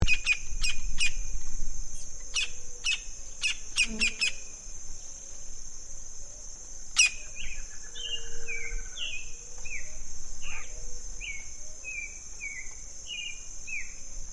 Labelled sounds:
Campo Flicker (Colaptes campestris)
- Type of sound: call
- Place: Reserva Ecológica de Guapi Açu (REGUA), RJ, Brazil
- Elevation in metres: 30
- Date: 2011-11-21 17:20